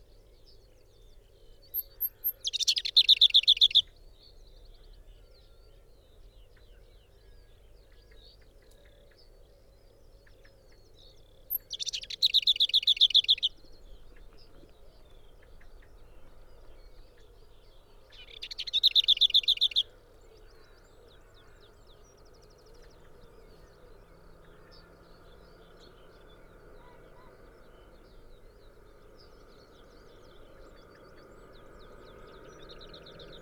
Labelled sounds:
Lesser Whitethroat (Curruca curruca)
- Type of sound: song